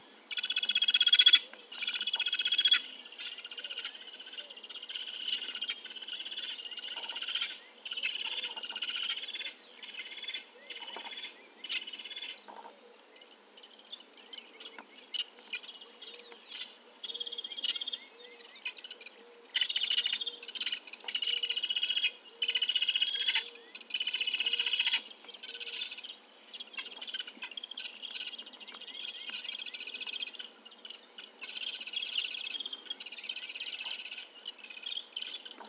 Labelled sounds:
Vulturine Guineafowl (Acryllium vulturinum)
- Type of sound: call, song
- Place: Uaso Nyiro River, Buffalo Springs National Reserve, Isiolo County, Kenya
- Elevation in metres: 850
- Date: 2018-02-19 08:02
- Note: Large flock at the little remaining water in the Ewaso Nyiro river. Recording extracted from camera video. Sound below 300 kHz removed to reduce camera noise using Audacity. Some residual noise